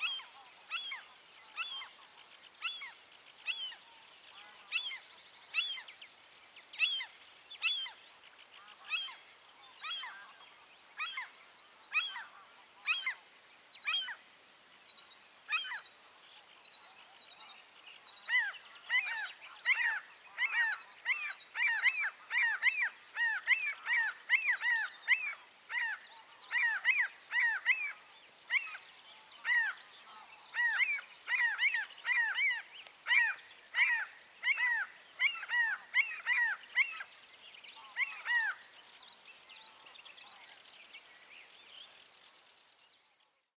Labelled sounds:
Common Gull (Larus canus)
- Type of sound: alarm call